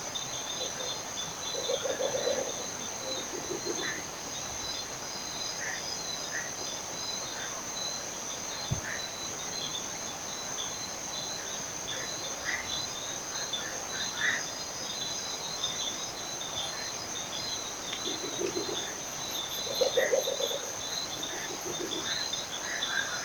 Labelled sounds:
Band-bellied Owl (Pulsatrix melanota)